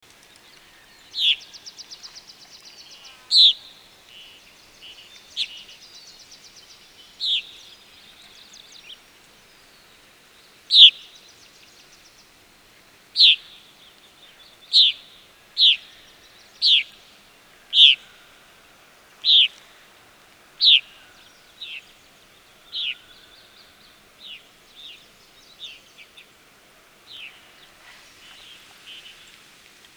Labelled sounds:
Sinaloa Martin (Progne sinaloae)
- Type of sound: call
- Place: Durango Highway KM 211, Sinaloa, Mexico
- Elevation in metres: 2000
- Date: 2015-06-02 11:30
- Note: natural vocalization; calls from a single male bird flying in towards a nesting cliff